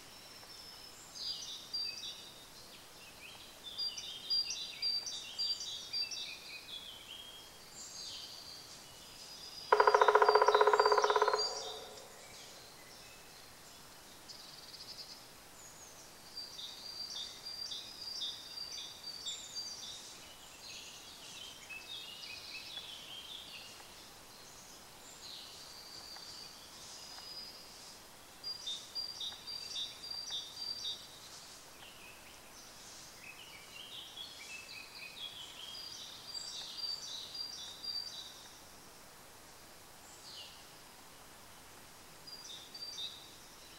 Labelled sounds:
Black Woodpecker (Dryocopus martius)